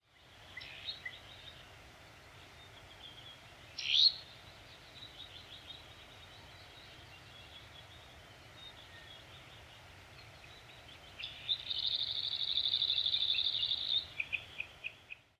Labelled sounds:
Broad-billed Sandpiper (Calidris falcinellus)
- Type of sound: flight call, song
- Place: Väster-Stormyran, Lycksele, Västerbottens, Sweden
- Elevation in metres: 460
- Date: 2020-05-26 06:00